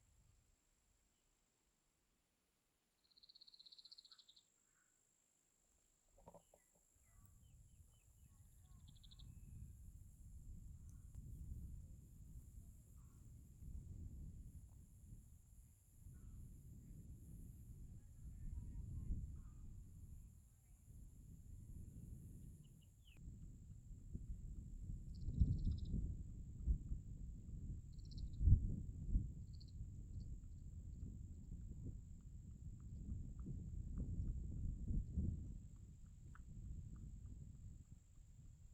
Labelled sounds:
Eastern Meadowlark (Sturnella magna)